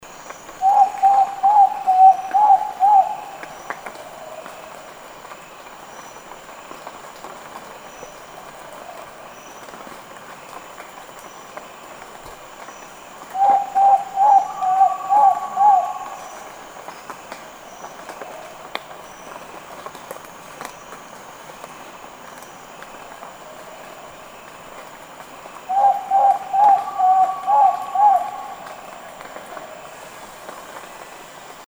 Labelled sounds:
Snethlage's Antpitta (Hylopezus paraensis)
- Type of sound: canto
- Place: Acampamento do IFT - M1, Paragominas-PA, Pará, Brazil
- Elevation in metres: 159
- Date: 2017-04-09 07:45